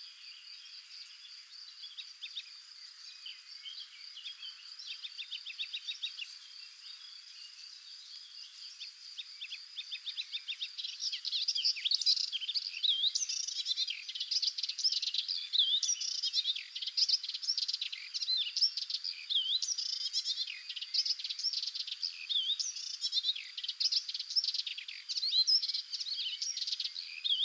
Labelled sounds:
Melodious Warbler (Hippolais polyglotta)
- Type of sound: song